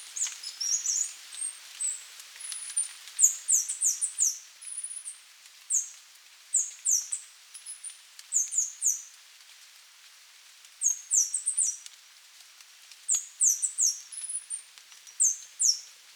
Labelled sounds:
Olive Finch (Arremon castaneiceps)
- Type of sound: song